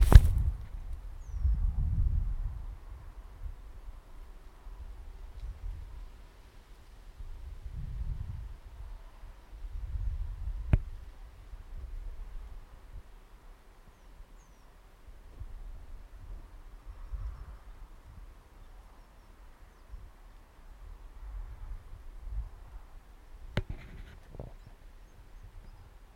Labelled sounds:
Eurasian Penduline Tit (Remiz pendulinus)
- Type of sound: call, flight call
- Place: Gmina Osieczna, leszczyński, wielkopolskie, Poland
- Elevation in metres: 70
- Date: 2019-07-28 18:00